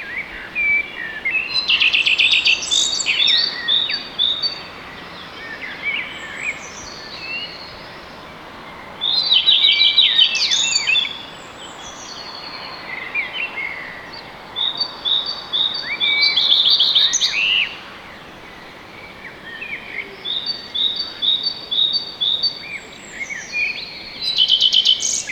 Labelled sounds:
Common Redstart (Phoenicurus phoenicurus)